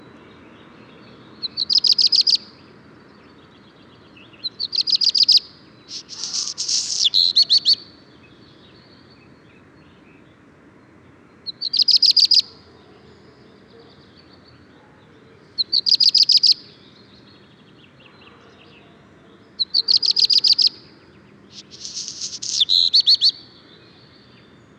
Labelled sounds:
Black Redstart (Phoenicurus ochruros)
- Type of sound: song
- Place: Liepāja, Latvia
- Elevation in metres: 0
- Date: 2005-06-16 04:20